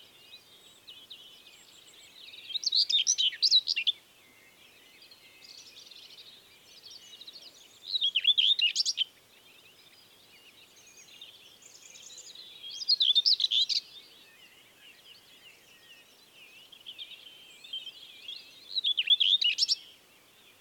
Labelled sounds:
Common Whitethroat (Curruca communis)
- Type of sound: song